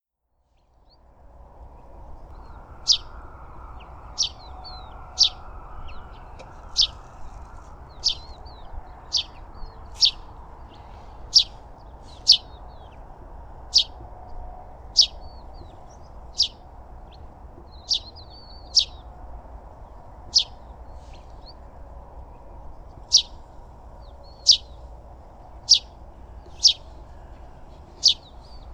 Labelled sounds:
Eurasian Tree Sparrow (Passer montanus)
- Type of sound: call
- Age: adult
- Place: Cassano all'Ionio, Province of Cosenza, Calabria, Italy
- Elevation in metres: 0
- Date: 2022-02-04 09:29
- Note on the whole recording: Individuals on a telegraph wire